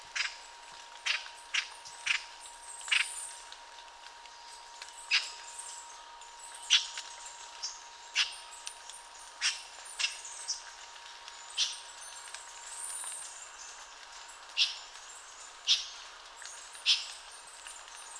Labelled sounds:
Band-backed Wren (Campylorhynchus zonatus)
- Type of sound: call
- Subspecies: zonatus
- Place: Xalapa-Enríquez, Xalapa, Veracruz, Mexico
- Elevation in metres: 1400
- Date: 2021-01-17 08:00